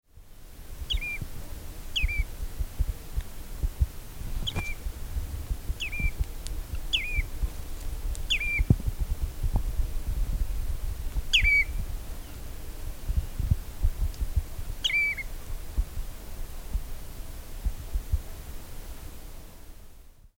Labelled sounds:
Common Redshank (Tringa totanus)